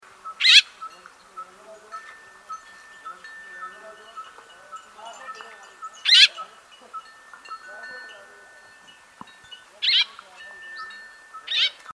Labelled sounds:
Yellow-spotted Bush Sparrow (Gymnoris pyrgita)
- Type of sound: call
- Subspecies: pyrgita
- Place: Sof Omar, Oromia, Ethiopia
- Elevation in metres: 1200
- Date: 2015-12-14